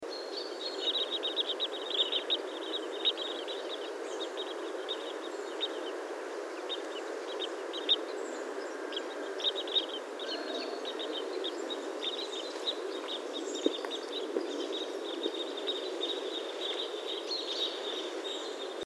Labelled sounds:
Parrot Crossbill (Loxia pytyopsittacus)
- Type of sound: call, flight call
- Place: Hoenderloo, Ede, Gelderland, Netherlands
- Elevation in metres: 50
- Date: 2013-10-20 10:51
- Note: Over pine forest. Invasion going on in The Netherlands right now. Calls similar to recent birds in Sweden. Highpass 300Hz, volume up